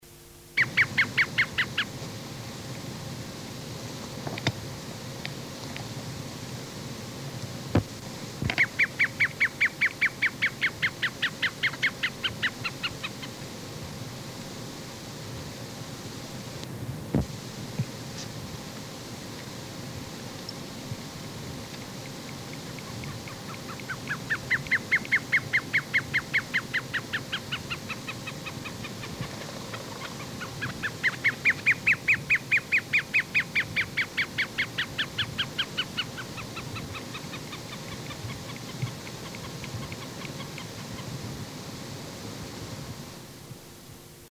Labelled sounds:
Jameson's Snipe (Gallinago jamesoni)
- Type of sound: call
- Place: Huánuco: Bosque Unchog, Peru
- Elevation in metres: 3500
- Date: 1983-11-11